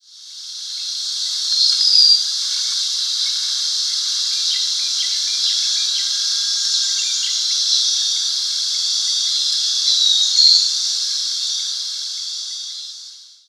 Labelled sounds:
Palawan Flycatcher (Ficedula platenae)
- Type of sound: song
- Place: ZigZag Road, near Puerto Princesa, Palawan, MIMAROPA, Philippines
- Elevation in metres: 90
- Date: 2024-03-21 06:51